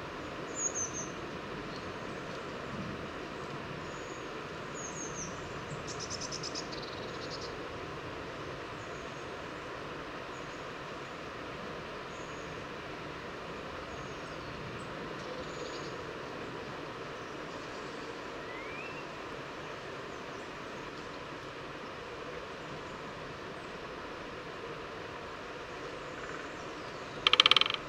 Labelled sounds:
Great Spotted Woodpecker (Dendrocopos major)
- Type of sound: drumming